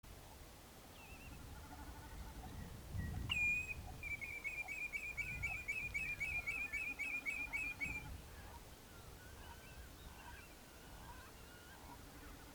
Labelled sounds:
Common Redshank (Tringa totanus)
- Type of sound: call, song
- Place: Petropavlovo, Kilemarskiy Rayon, Respublika Mariy El, Russian Federation
- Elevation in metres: 80
- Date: 2019-05-04 04:30